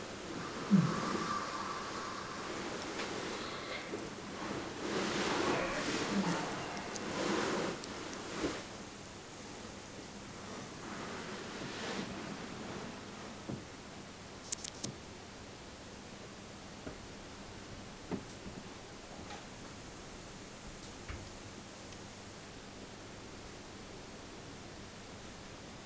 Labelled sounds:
Brunner's Bright Bush-cricket (Poecilimon brunneri)
- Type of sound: calling song
- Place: (N. Drama) Elatia - Skaloti, 25VI2008 loc3, Greece
- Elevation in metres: 1140
- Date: 2008-06-29